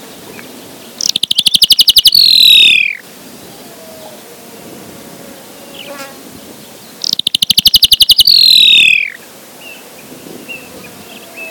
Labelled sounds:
African Rock Pipit (Anthus crenatus)